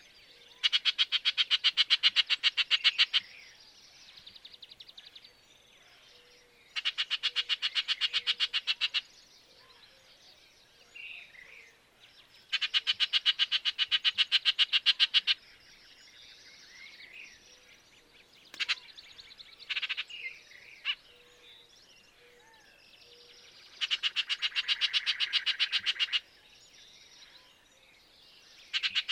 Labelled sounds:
Bullock's Oriole (Icterus bullockii)